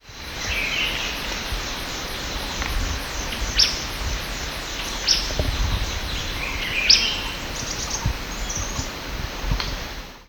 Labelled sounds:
Asian Emerald Cuckoo (Chrysococcyx maculatus)
- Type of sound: call
- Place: Yay Aye Forest Reserve, near Kalau, Myanmar
- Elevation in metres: 1400
- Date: 2019-02-21 11:43
- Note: Male calling from treetop